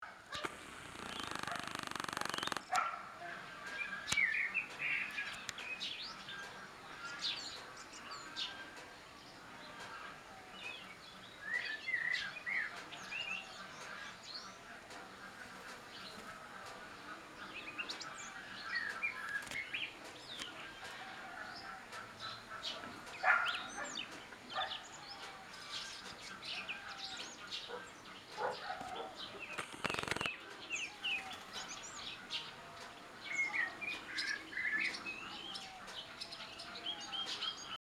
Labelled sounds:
Common Blackbird (Turdus merula)
- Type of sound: song
- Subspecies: merula
- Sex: male
- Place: Toky, Pidvolochys'kyi district, Ternopil's'ka oblast, Ukraine
- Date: 2019-06-03 07:02